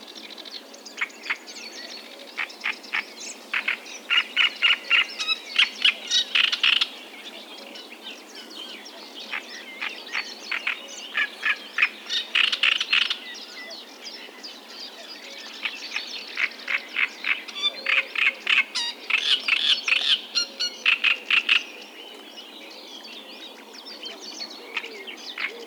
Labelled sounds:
Great Reed Warbler (Acrocephalus arundinaceus)
- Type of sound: song